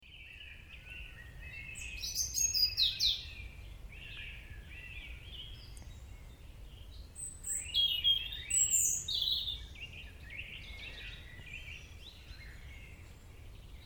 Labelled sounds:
European Robin (Erithacus rubecula)
- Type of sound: song
- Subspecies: rubecula
- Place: Thoiry, Ain, France
- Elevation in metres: 600
- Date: 2009-06-16 21:00